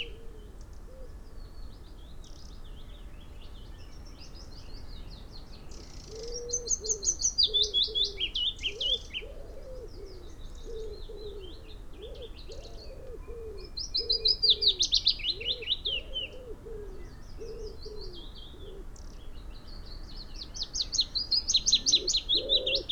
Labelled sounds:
Willow Warbler (Phylloscopus trochilus)
- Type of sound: song